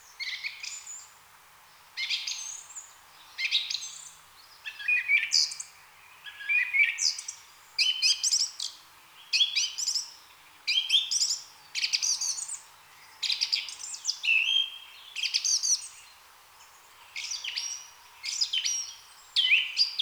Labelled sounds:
Song Thrush (Turdus philomelos)
- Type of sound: song